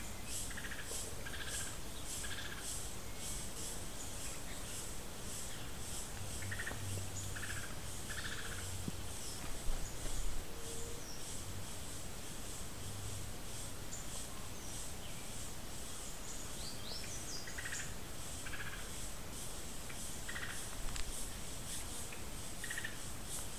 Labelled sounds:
Rusty-fronted Tody-Flycatcher (Poecilotriccus latirostris)
- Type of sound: song
- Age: adult
- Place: Guarani de Goiás, Guarani de Goiás, Goiás, Brazil
- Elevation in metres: 600
- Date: 2024-04-19 8:48
- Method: in the hand